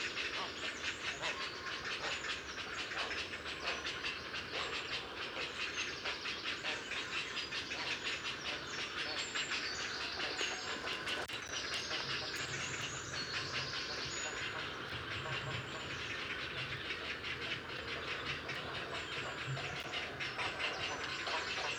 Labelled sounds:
Grey Heron (Ardea cinerea)
- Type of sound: call
- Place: Dyreborg Skov, Faaborg-Midtfyn Municipality, Region of Southern Denmark, Denmark
- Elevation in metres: 10
- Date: 2022-04-23 08:30